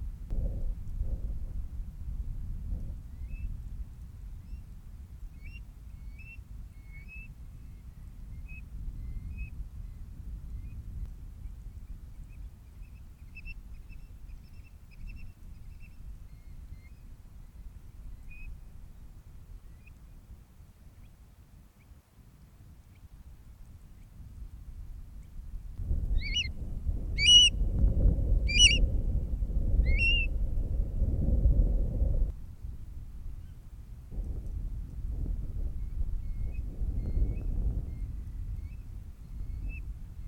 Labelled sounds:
Eurasian Stone-curlew (Burhinus oedicnemus)